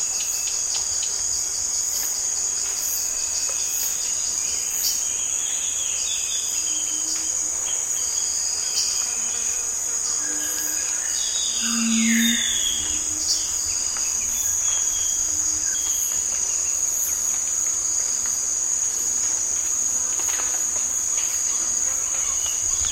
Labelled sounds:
Goliath Coucal (Centropus goliath)